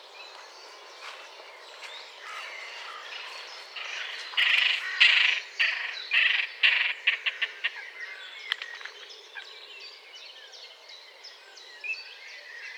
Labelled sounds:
Great Crested Grebe (Podiceps cristatus)
- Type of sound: alarm call
- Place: Les Bréviaires, Yvelines, Île-de-France, France
- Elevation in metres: 170
- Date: 2019-03-30 07:00